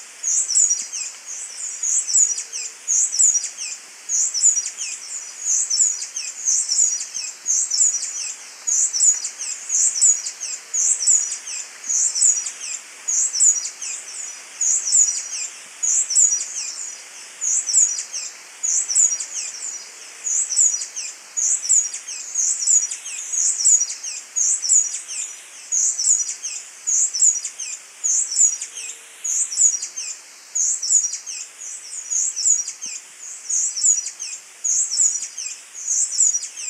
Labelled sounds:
Streak-throated Hermit (Phaethornis rupurumii)
- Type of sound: song